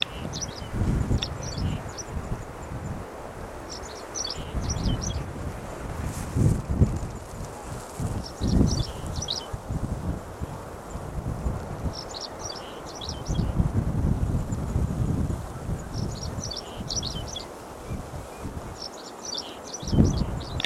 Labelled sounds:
South Georgia Pipit (Anthus antarcticus)
- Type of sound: song
- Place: Prion Island, South Georgia, Antarctica
- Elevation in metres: 0
- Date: 2013-11-11 15:30
- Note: Minor wind noise removal